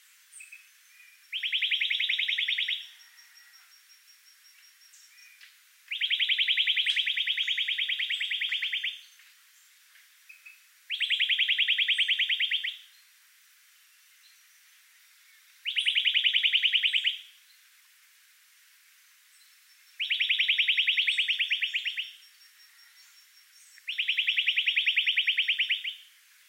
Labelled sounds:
Jamaican Vireo (Vireo modestus)
- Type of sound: song
- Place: Ecclesdown Rd, Jamaica
- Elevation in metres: 300
- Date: 2016-03-09 14:00